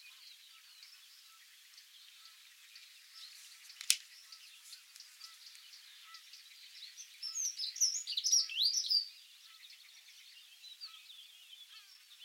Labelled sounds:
Dunnock (Prunella modularis)
- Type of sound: song